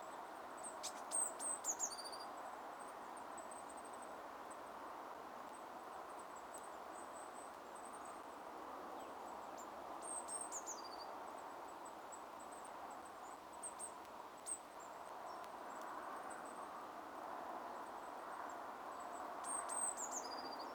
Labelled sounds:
Great Tit (Parus major)